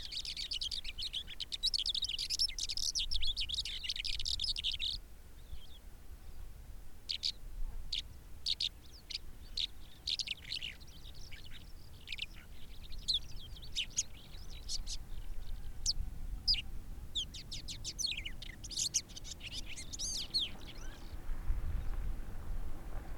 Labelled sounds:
Turkestan Short-toed Lark (Alaudala heinei)
- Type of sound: song